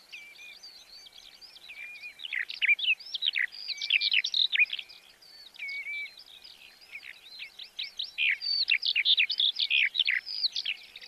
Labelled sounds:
Eurasian Skylark (Alauda arvensis)